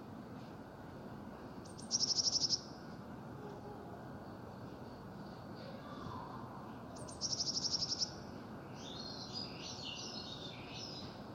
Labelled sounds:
Eurasian Blue Tit (Cyanistes caeruleus)